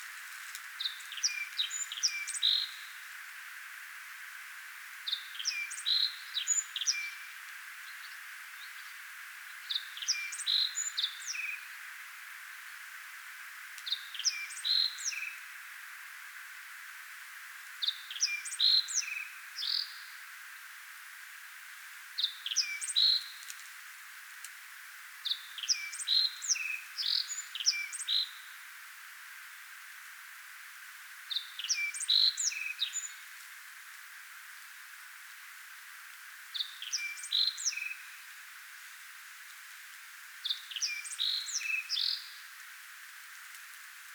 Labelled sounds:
Black-faced Bunting (Emberiza spodocephala)
- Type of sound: song
- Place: Rechka Mishiha village at Baikal Ringing Station, Tankhoy, Irkutsk, Russian Federation
- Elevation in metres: 461
- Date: 2018-05-27 11:16